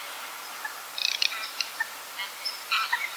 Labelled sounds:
Garganey (Spatula querquedula)
- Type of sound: call
- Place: Retie, Antwerpen, Vlaanderen, Belgium
- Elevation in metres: 20
- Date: 2018-04-14 20:30